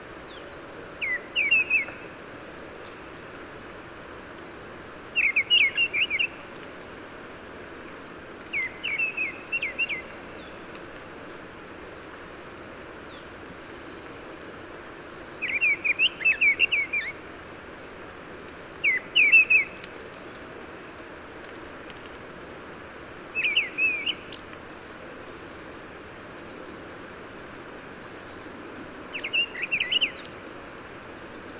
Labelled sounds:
Mistle Thrush (Turdus viscivorus)
- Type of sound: song